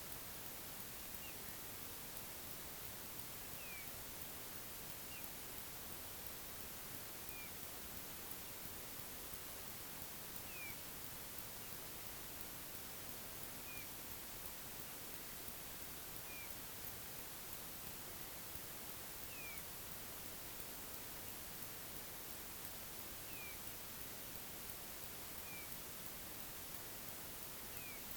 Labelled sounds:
Eurasian Bullfinch (Pyrrhula pyrrhula)